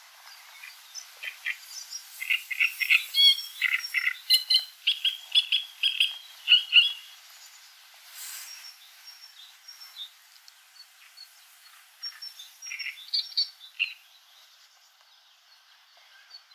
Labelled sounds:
Great Reed Warbler (Acrocephalus arundinaceus)
- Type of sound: song